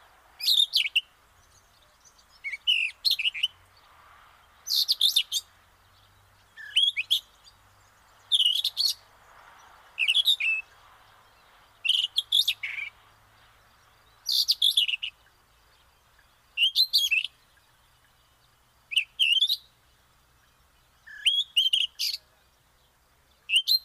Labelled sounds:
Rufous-tailed Scrub Robin (Cercotrichas galactotes)
- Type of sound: song